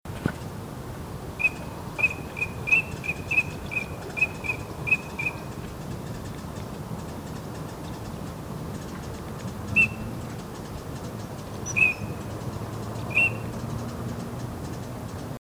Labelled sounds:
Green-winged Teal (Anas carolinensis)
- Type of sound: call
- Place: Tucson, Pima County, Arizona, United States
- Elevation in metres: 750
- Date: 2016-02-28 10:00
- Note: Green-winged Teal male were displaying for females on a pond at about 20 meters distance away. This is a park setting in Tucson with large mesquite trees surrounding the pond. The recording was not altered